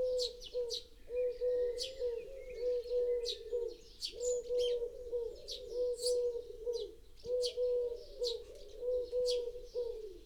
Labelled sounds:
Eurasian Collared Dove (Streptopelia decaocto)